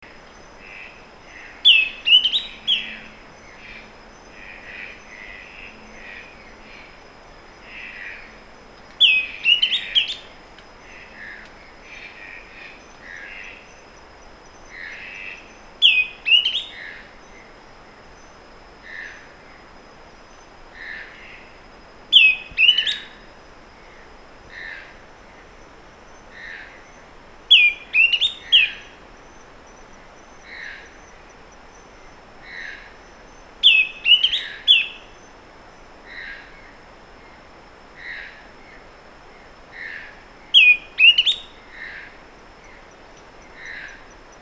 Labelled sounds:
Greenish Schiffornis (Schiffornis virescens)
- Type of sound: song
- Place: Fazenda Angelim, Ubatuba SP, Brazil
- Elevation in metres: 68
- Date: 2010-07-04 16:06